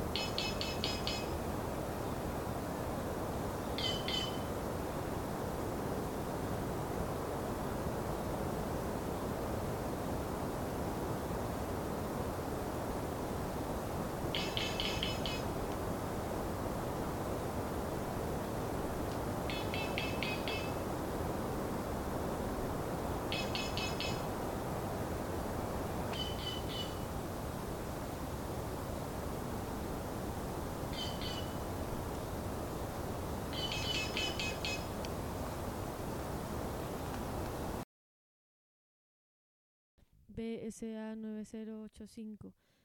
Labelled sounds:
Inca Jay (Cyanocorax yncas)